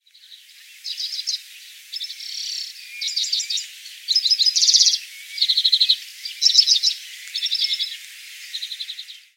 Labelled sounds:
Lesser Redpoll (Acanthis cabaret)
- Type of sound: song
- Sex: male
- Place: Eriskircher Ried Friedrichshafen, Germany
- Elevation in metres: 400
- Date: 2015-06-13 11:30
- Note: breeding population